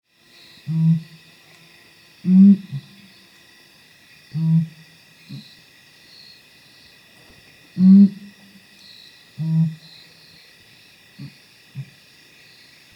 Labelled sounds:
Pel's Fishing Owl (Scotopelia peli)
- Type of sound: duet, song
- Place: Kasanka National Park, Zambia
- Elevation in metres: 1200
- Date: 2021-06-19
- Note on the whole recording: Two individuals, on different sides of Luwombwa river; at Luwombwa Lodge. Recording 45min after attracted birds using Playback